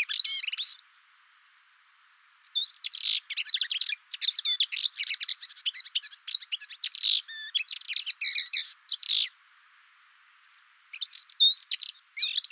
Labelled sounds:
Moltoni's Warbler (Curruca subalpina)
- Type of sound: song